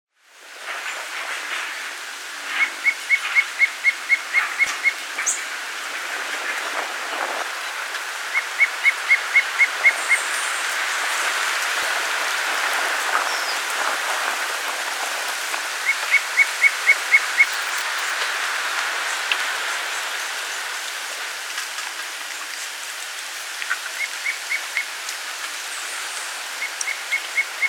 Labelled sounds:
Northern White-fringed Antwren (Formicivora intermedia)
- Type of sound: song
- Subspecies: tobagensis
- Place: Bon Accorde, Western Tobago, Trinidad & Tobago
- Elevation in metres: 10
- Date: 2019-02-22 09:30
- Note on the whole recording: Natural vocalizations from a male in semi-deciduous secondary woodland patch near water treatment ponds. Wind